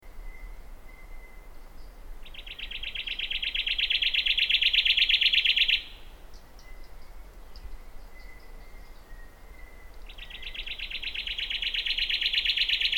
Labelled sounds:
Evergreen Forest Warbler (Bradypterus lopezi)
- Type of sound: song
- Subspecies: usambarae
- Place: Sawmill track, West Usambaras, Lushoto, Tanga Region, Tanzania
- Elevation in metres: 1800
- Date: 1999-09-07 08:05